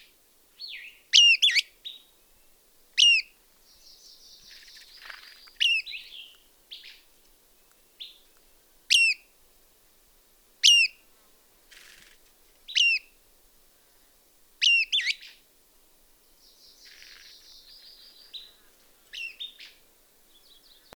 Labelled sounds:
Hammond's Flycatcher (Empidonax hammondii)
- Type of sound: call